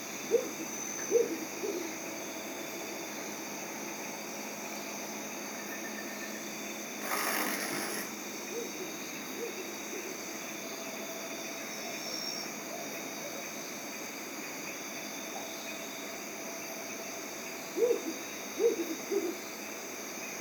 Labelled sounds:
African Wood Owl (Strix woodfordii)